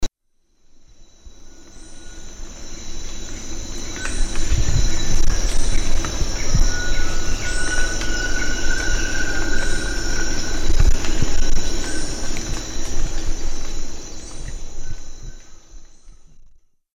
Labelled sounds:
Variegated Tinamou (Crypturellus variegatus)
- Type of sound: song
- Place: Presidente Figueiredo, Amazonas, Brazil
- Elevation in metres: 50
- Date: 2010-07-23 07:35